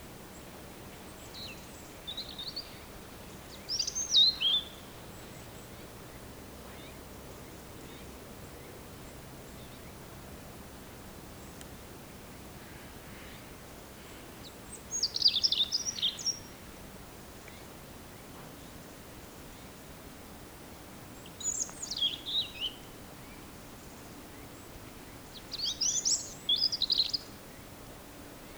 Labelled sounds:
European Robin (Erithacus rubecula)
- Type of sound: song